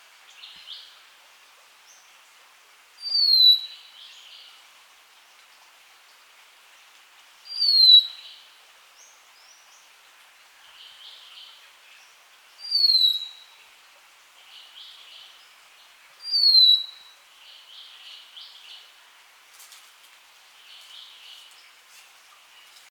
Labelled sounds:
Spot-throat (Modulatrix stictigula)
- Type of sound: call